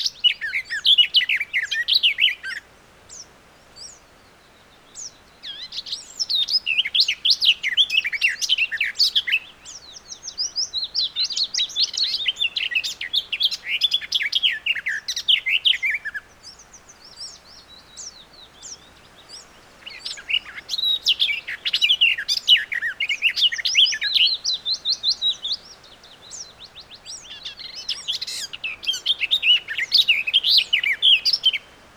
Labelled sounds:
Garden Warbler (Sylvia borin)